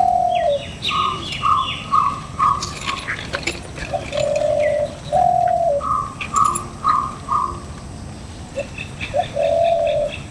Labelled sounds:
Jungle Owlet (Glaucidium radiatum)
- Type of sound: call